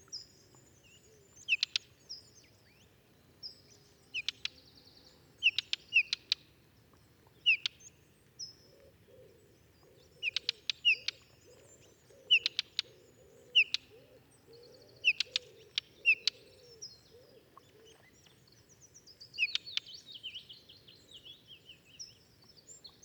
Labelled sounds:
Whinchat (Saxicola rubetra)
- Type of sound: alarm call